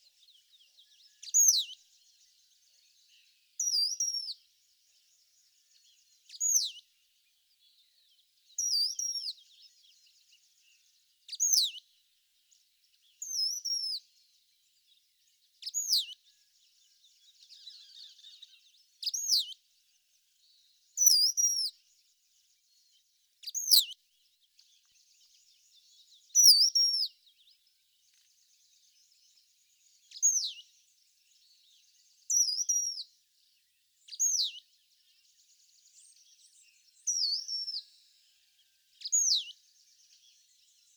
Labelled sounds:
Greenish Elaenia (Myiopagis viridicata)
- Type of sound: dawn song